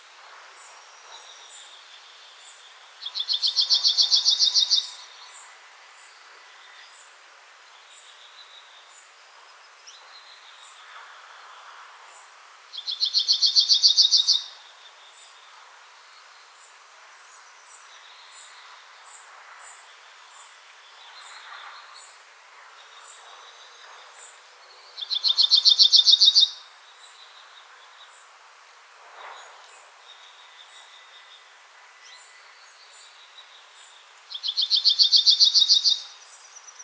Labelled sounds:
Yellowhammer (Emberiza citrinella)